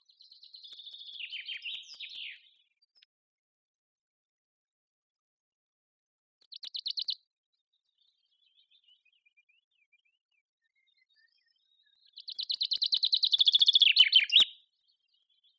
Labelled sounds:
Common Chaffinch (Fringilla coelebs)
- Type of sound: song